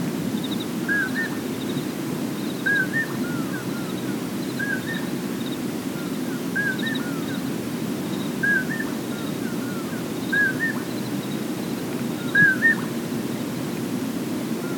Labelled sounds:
Common Poorwill (Phalaenoptilus nuttallii)
- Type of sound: song
- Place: Angeles Crest Highway mile 40.4, San Gabriel Mountains, Los Angeles County, California, United States
- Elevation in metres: 1400
- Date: 2020-03-06 20:57
- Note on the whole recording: Multiple common poorwill "poor-will, poorwill" calls recorded on an area of montane chapparal on a night with a waxing gibbous Moon, temperature about 9 deg C, and light winds. There were at least three poorwills vocalizing in the area. Equipment: Sony PCM-M10, Sennheiser ME62, and a Telinga 22 inch parabola hand-held. Edits: trimmed and normalized to -3 dB